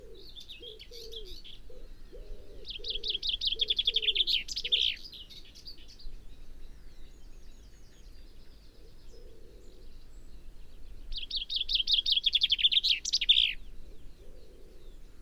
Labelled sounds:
Common Chaffinch (Fringilla coelebs)
- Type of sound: song
- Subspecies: coelebs
- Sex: male
- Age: adult
- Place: Ryedale District (near Helperthorpe), North Yorkshire, England, United Kingdom
- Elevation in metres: 80
- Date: 2022-06-07 06:59